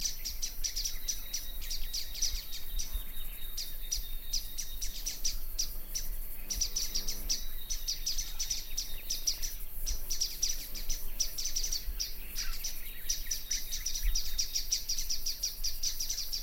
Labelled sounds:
Black-faced Prinia (Prinia melanops)
- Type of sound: call
- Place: Kahuzi-Biega National Park, Mount Bugulumiza, Congo (Democratic Republic)
- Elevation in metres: 2350
- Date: 2012-04-19
- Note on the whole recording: Response of 2-3 birds to pishing. Seen